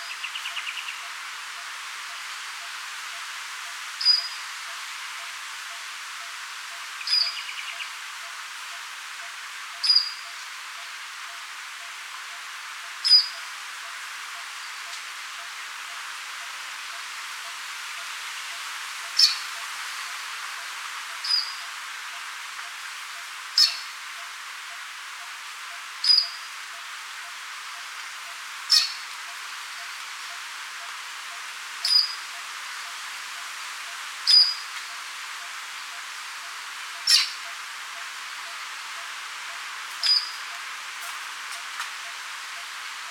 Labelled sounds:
Coleto (Sarcops calvus)
- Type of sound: call